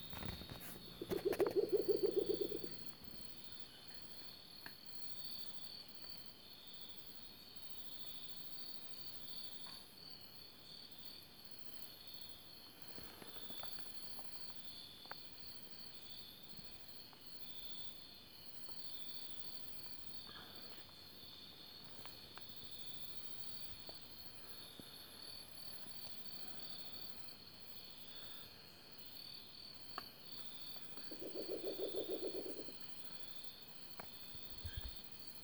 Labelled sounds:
Band-bellied Owl (Pulsatrix melanota)
- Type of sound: call
- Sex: male
- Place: Wild Sumaco, Napo, Ecuador
- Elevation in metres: 1700
- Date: 2019-01-08 09:00
- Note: Saw a pair of Band-bellied Owls. The male would call and the female would respond by preening the male. Female did not respond in this recording. Calls at 1 and 31 seconds